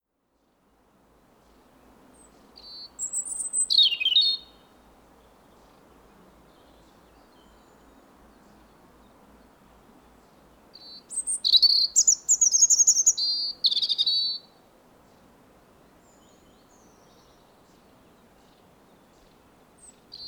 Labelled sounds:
European Robin (Erithacus rubecula)
- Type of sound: song
- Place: Saint-Vallier-de-Thiey, Alpes-Maritimes, Provence-Alpes-Côte d'Azur, France
- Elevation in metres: 1100
- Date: 2015-05-09 14:30
- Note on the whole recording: In a pine tree (Pinus sylvestris)